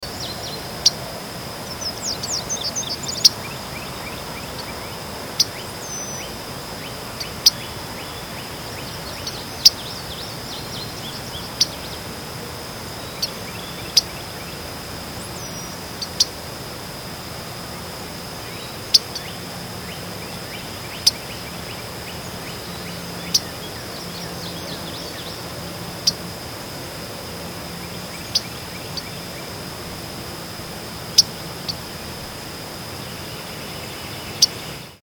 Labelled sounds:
Blue Grosbeak (Passerina caerulea)
- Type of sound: call
- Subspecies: caerulea
- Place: Castleberry Road, Cumming, Forsyth, United States
- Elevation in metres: 340
- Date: 2010-06-02 09:00
- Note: Calls of a female and a juvenile